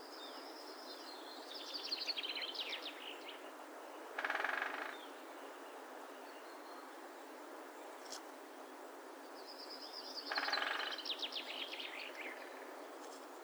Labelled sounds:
Lesser Spotted Woodpecker (Dryobates minor)
- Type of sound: drumming